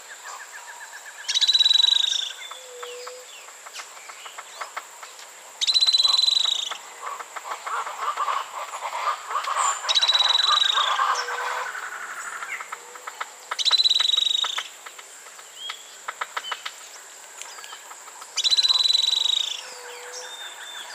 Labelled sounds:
Southern Beardless Tyrannulet (Camptostoma obsoletum)
- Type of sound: call, song
- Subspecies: caucae
- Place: Mana Dulce, Cundinamarca, Colombia
- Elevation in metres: 380
- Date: 2018-07-22 09:00